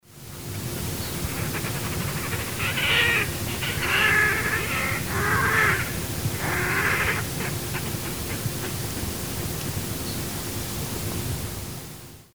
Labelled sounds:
Red-necked Grebe (Podiceps grisegena)
- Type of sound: call, song, song or call
- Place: Denmark Trønninge Mose, Denmark
- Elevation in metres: 7
- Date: 1983-03-26